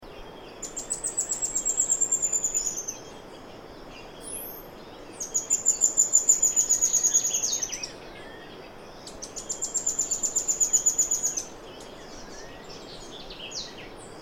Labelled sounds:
Ash-browed Spinetail (Cranioleuca curtata)
- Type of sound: song
- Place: Casa Upano, Macas, Morona-Santiago, Ecuador
- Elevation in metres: 980
- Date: 2012-07-06 06:10
- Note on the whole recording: Dawn song. Garden habitat